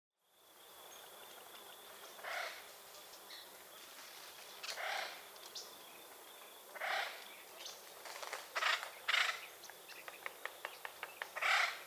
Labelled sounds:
Acorn Woodpecker (Melanerpes formicivorus)
- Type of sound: call
- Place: Hollenbeck Canyon Trail, Jamul, San Diego County, California, United States
- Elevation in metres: 240
- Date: 2012-11-20 09:33